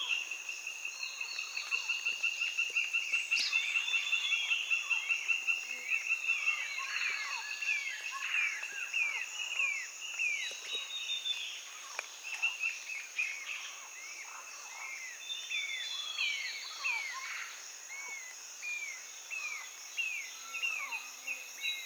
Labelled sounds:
Ihering's Antwren (Myrmotherula iheringi)